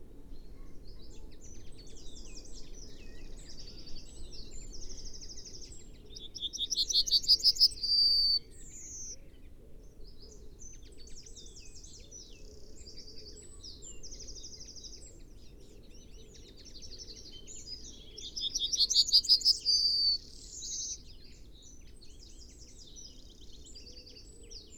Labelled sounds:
Yellowhammer (Emberiza citrinella)
- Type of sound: song